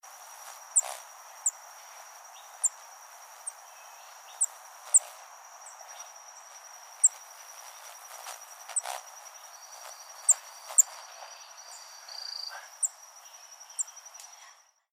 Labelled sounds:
Green Thorntail (Discosura conversii)
- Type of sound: flight call
- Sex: male
- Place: Un Poco del Choco, Pichincha, Ecuador
- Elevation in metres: 1200
- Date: 2014-11-29 13:00